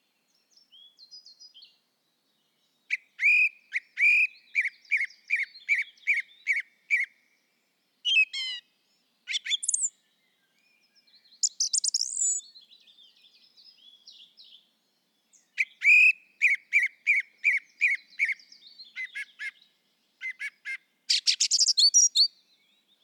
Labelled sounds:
Song Thrush (Turdus philomelos)
- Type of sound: song